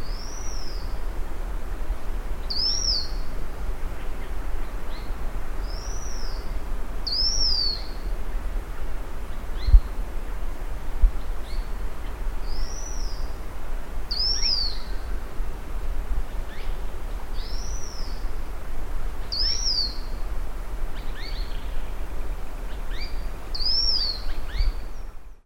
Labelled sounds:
Slaty-backed Chat-Tyrant (Ochthoeca cinnamomeiventris)
- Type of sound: call?